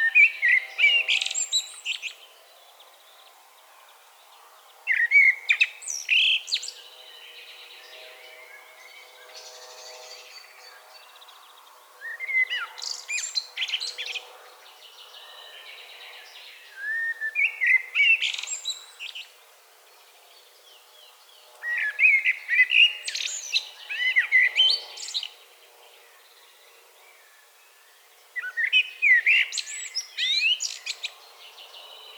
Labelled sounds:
Common Blackbird (Turdus merula)
- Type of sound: song